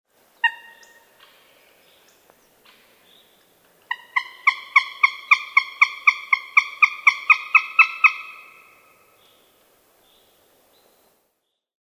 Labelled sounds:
Northern Goshawk (Accipiter gentilis)
- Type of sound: call, advertising call
- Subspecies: gentilis
- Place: Gmina Leszno (near Leszno), Powiat warszawski zachodni, mazowieckie, Poland
- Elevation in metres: 90
- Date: 2021-03-24 12:00